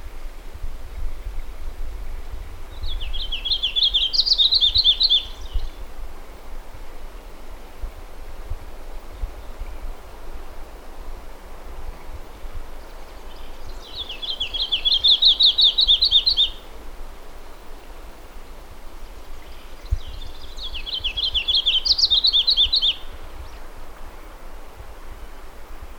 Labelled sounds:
Painted Whitestart (Myioborus pictus)
- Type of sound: song